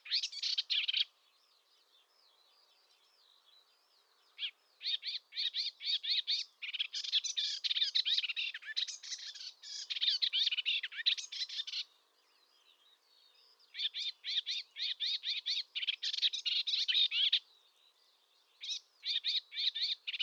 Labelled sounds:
Melodious Warbler (Hippolais polyglotta)
- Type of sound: song